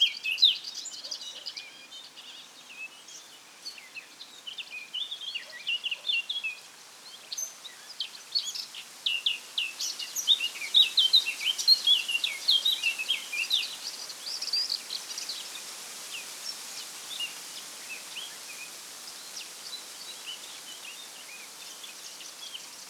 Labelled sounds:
Eurasian Blackcap (Sylvia atricapilla)
- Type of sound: song